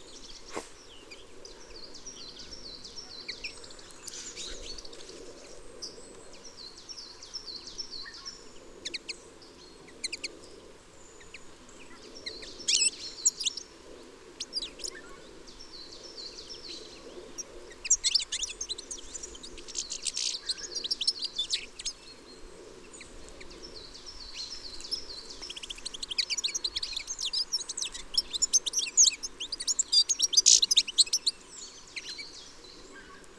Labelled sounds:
Common Linnet (Linaria cannabina)
- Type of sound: song